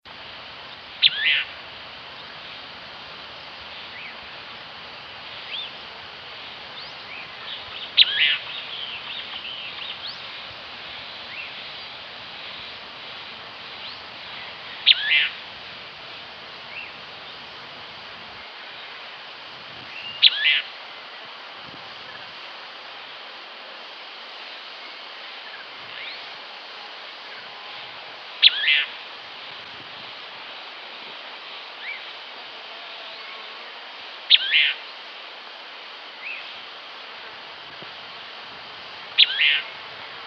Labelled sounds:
Lesser Elaenia (Elaenia chiriquensis)
- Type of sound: call, song
- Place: Fazenda Pedra Branca, Estação Ecológica de Murici, Murici, Alagoas, Brazil
- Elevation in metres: 420
- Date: 2018-02-27 7:40